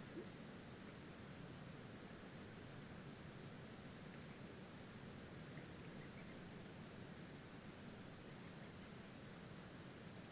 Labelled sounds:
Common Moorhen (Gallinula chloropus)
- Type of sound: nocturnal flight call